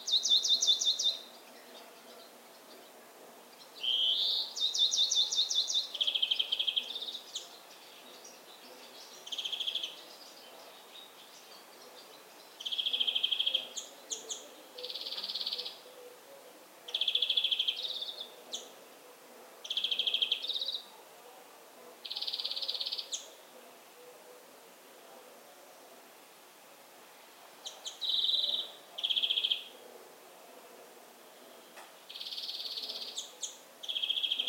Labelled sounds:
European Greenfinch (Chloris chloris)
- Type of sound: song